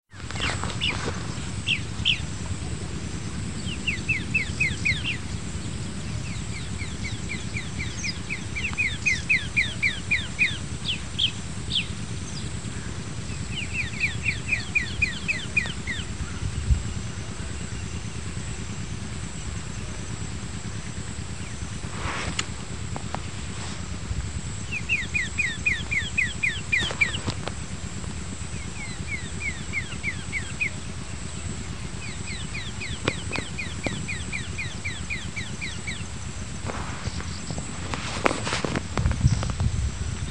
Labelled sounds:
Striated Babbler (Argya earlei)
- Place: Harduaganj, Aligarh, Uttar Pradesh, India
- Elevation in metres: 180
- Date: 2020-10-21 08:30